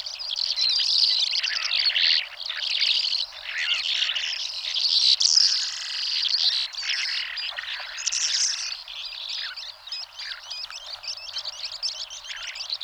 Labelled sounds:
Calandra Lark (Melanocorypha calandra)